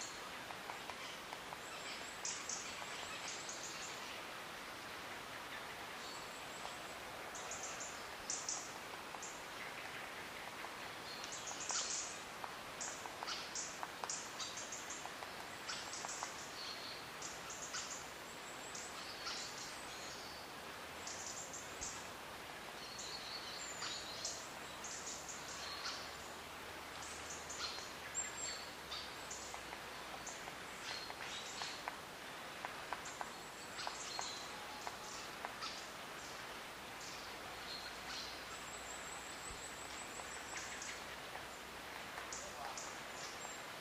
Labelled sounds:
Lesser Spotted Woodpecker (Dryobates minor)
- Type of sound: drumming
- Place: cerca de galaroza, huelva, andalucía, Spain
- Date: 2015-10-21
- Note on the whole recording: Dos cortes de un ejemplar comiendo en un tronco. La grabación ha sido realizada en los alrededores de una casa que casi siempre está sin habitar, donde hay un bosquete de árboles de ribera y castaños además de una alberca